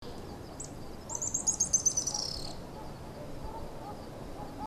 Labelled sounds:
Araucaria Tit-Spinetail (Leptasthenura setaria)
- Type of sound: call
- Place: Eldorado, MIsiones, Argentina
- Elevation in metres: 200
- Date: 2012-07-24